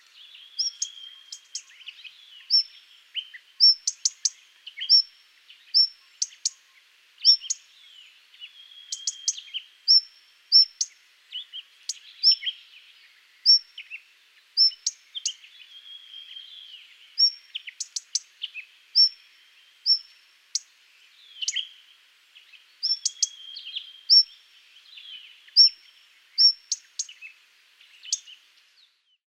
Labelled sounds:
Blue-fronted Redstart (Phoenicurus frontalis)
- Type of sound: call